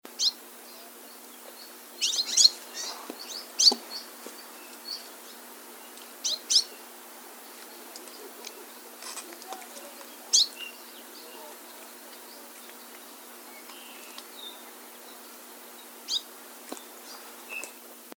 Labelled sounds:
Akekee (Loxops caeruleirostris)
- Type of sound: call
- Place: Alaka'i Swamp trail, Kaua'i, Hawaii, United States
- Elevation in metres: 1230
- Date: 2000-12-27 11:45
- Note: Natural calls